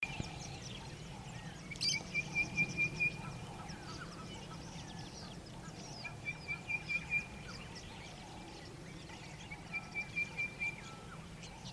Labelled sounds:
Orange-breasted Bushshrike (Chlorophoneus sulfureopectus)
- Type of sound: call, song
- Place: Rift Valley Resort, Lake Naivasha, Kenya
- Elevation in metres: 2100
- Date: 2014-12-09 07:30